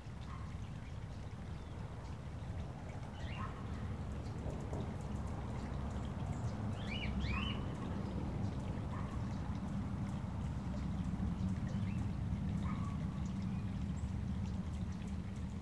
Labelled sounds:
Cockatiel (Nymphicus hollandicus)
- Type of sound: call